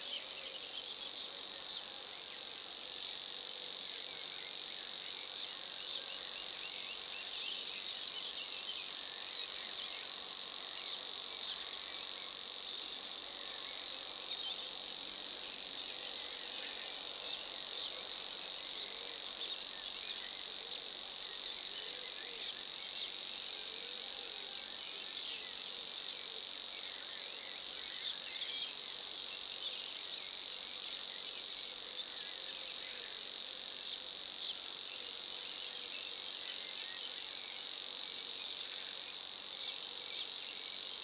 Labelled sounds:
Savi's Warbler (Locustella luscinioides)